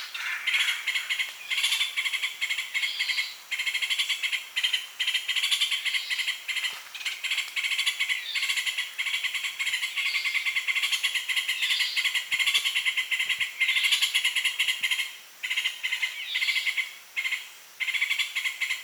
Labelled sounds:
Red-headed Woodpecker (Melanerpes erythrocephalus)